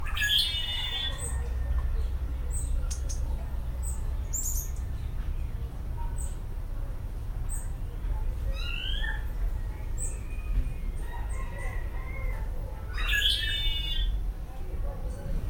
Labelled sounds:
Red-winged Blackbird (Agelaius phoeniceus)
- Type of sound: song
- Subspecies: richmondi
- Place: Copes Casa La Union, Costa Rica
- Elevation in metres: 100
- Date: 2022-04-08 08:00